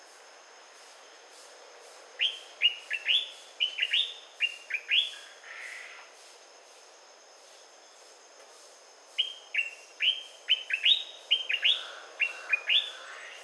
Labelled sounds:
Common Bulbul (Pycnonotus barbatus)
- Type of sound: song
- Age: adult
- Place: Bissau, Sector Autonomo de Bissau, Bissau, Guinea-Bissau
- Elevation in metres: 10
- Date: 2023-06-16 06:30